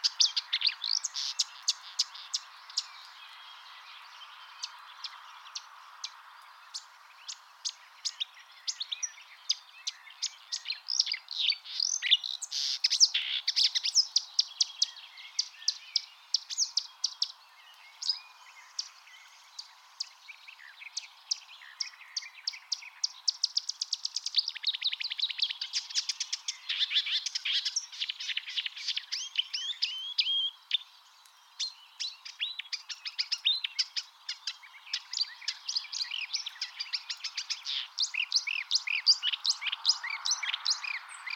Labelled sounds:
Marsh Warbler (Acrocephalus palustris)
- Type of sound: song